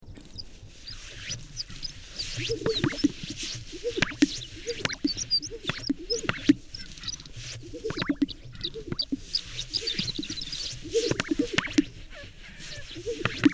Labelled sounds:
Sage Grouse (Centrocercus urophasianus)
- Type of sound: lekking
- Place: Coalmont, Jackson Co., Colorado, United States
- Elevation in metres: 2400
- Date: 2011-05-02 05:10
- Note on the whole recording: Lekking sounds from a group of 6-7 males in a lek of 35+. Wing wooshing, various popping noises from esophogeal pouches, and tail clicking audible in this cut